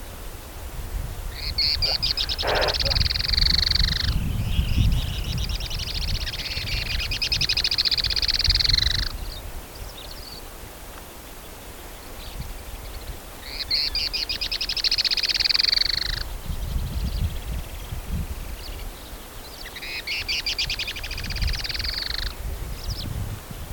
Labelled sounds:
Many-striped Canastero (Asthenes flammulata)
- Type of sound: song